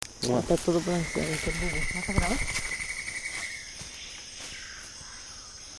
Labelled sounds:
Cinnamon-throated Woodcreeper (Dendrexetastes rufigula)
- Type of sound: song
- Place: Peru Explorer's Inn, Tambopata, Peru
- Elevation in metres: 100